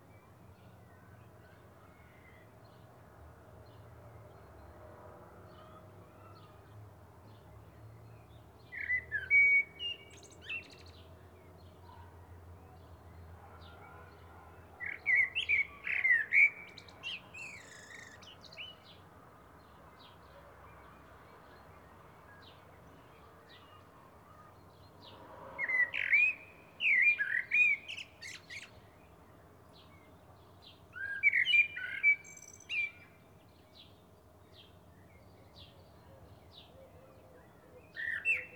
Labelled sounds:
Common Blackbird (Turdus merula)
- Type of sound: song